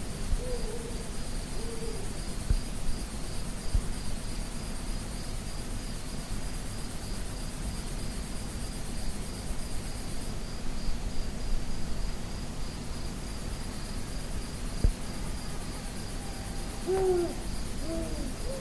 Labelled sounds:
Spotted Eagle-Owl (Bubo africanus)
- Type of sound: call
- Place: Willowmore (near Steytlerville), Western District, Eastern Cape, South Africa
- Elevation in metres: 500
- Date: 2016-02-12 04:00